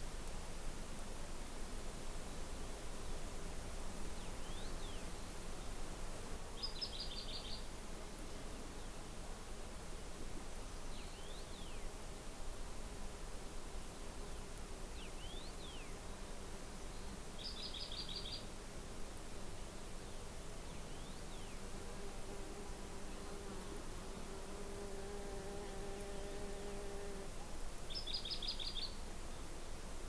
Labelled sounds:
Dusky Warbler (Phylloscopus fuscatus)
- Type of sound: song